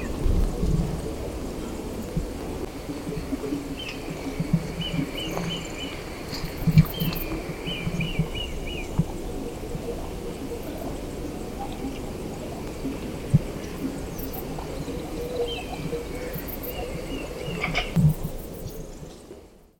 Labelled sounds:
Red Kite (Milvus milvus)
- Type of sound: call